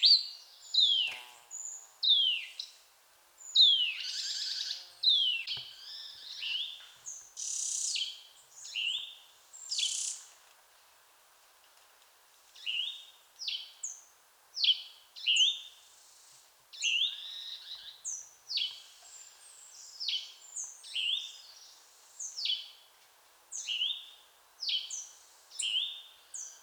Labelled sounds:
Hutton's Vireo (Vireo huttoni)